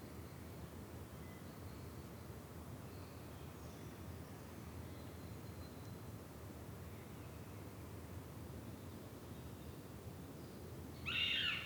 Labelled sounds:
Northern Goshawk (Accipiter gentilis)